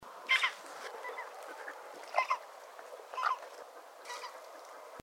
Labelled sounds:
Greater White-fronted Goose (Anser albifrons)
- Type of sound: flight call
- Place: Gmina Wolin (near Wolin), Kamień County, West Pomeranian Voivodeship, Poland
- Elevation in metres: 10
- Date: 2022-10-07 18:30